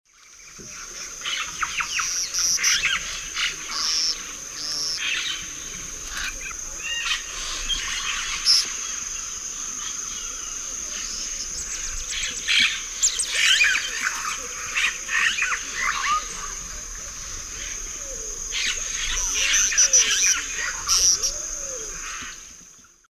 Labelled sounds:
Neotropical Palm Swift (Tachornis squamata)
- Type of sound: flight calls
- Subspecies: semota
- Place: Orellana: 'Yuturi Lodge', s-bank Río Napo, Ecuador
- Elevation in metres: 220